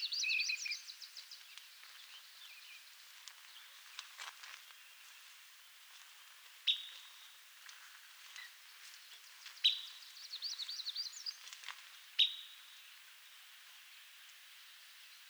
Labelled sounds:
Alder Flycatcher (Empidonax alnorum)
- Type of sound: call